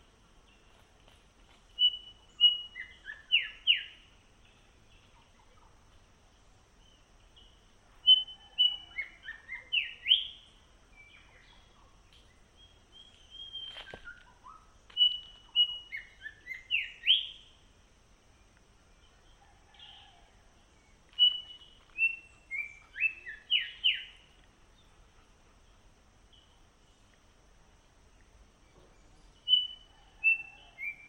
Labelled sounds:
Grey Whistler (Pachycephala simplex)
- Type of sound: song